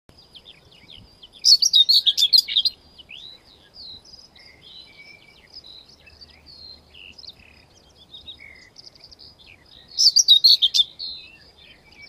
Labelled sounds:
Common Whitethroat (Curruca communis)
- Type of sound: song
- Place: Dahme-Spreewald (near Heidesee), Brandenburg, Germany
- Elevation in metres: 40
- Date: 2015-05-11 13:15